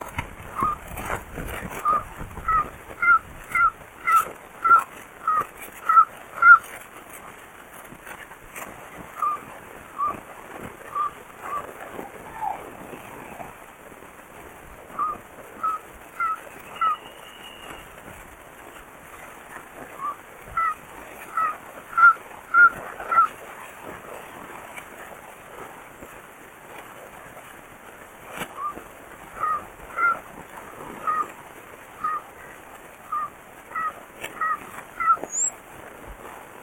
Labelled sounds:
Pale-vented Bush-hen (Amaurornis moluccana)
- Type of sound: call
- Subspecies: moluccana
- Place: Yamdena, West Maluku Tenggara, Maluku, Indonesia
- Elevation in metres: 90
- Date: 2014-10-21 15:30